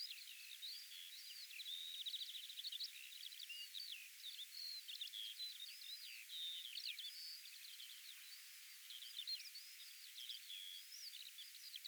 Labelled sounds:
Eurasian Skylark (Alauda arvensis)
- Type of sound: song